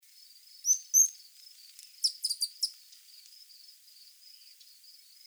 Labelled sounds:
Blue-throated Mountaingem (Lampornis clemenciae)
- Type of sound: call
- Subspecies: bessophilus
- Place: Portal, Arizona, United States
- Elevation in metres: 1400
- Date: 2012-06-11 19:17
- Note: seeps, then chirp chase calls